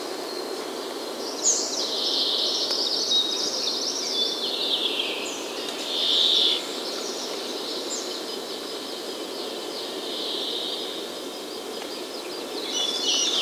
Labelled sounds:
Olive-backed Pipit (Anthus hodgsoni)
- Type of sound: flight call
- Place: Slyudyansky District, Irkutskaya oblast, Russian Federation
- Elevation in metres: 500
- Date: 2019-06-27 05:00